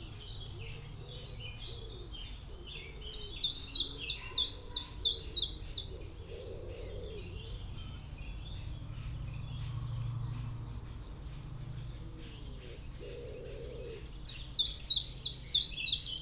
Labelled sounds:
Common Chiffchaff (Phylloscopus collybita)
- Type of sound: song